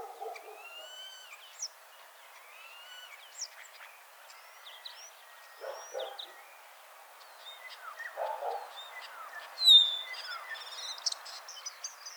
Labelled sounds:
Common Starling (Sturnus vulgaris)
- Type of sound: song